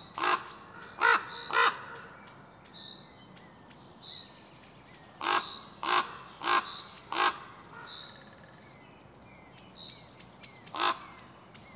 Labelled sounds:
Northern Raven (Corvus corax)
- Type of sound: call